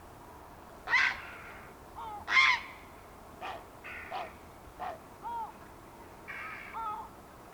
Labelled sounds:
Grey Heron (Ardea cinerea)
- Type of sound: call, flight call
- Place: Pimlico Sand, River Severn, Arlingham, Gloucestershire, England, United Kingdom
- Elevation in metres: 10
- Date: 2020-11-29 13:31